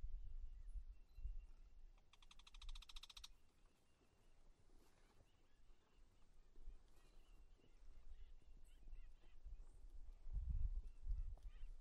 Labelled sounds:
Flammulated Treehunter (Thripadectes flammulatus)
- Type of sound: song